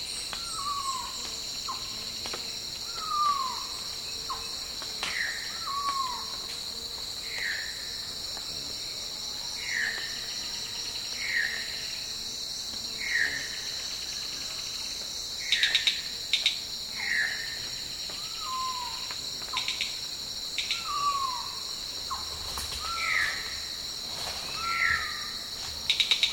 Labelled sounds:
Pavonine Quetzal (Pharomachrus pavoninus)